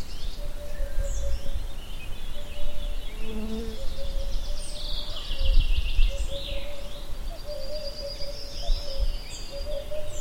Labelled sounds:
Eurasian Hoopoe (Upupa epops)